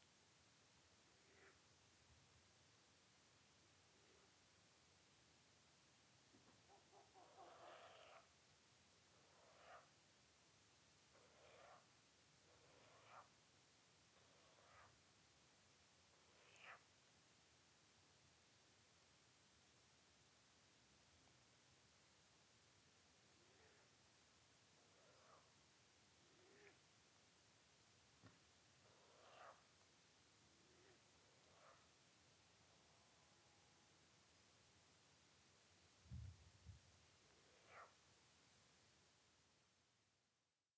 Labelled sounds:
Dusky Grouse (Dendragapus obscurus)
- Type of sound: call